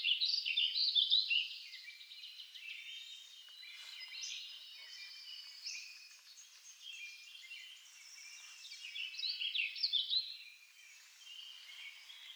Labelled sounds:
Warbling Vireo (Vireo gilvus)
- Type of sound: song